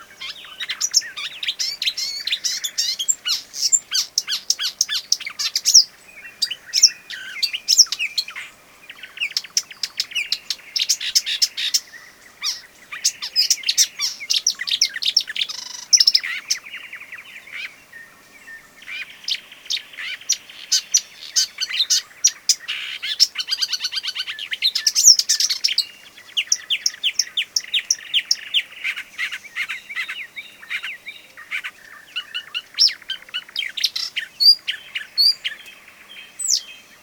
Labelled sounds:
Marsh Warbler (Acrocephalus palustris)
- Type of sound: song